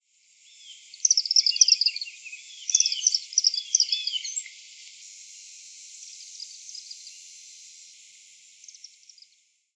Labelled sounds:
Chimney Swift (Chaetura pelagica)
- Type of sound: call
- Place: Skidaway Island, Chatham County, GA USA, United States
- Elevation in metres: 0
- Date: 2019-08-04 10:30
- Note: Mixed flock of swifts and swallows gather over large field hawking insects in late summer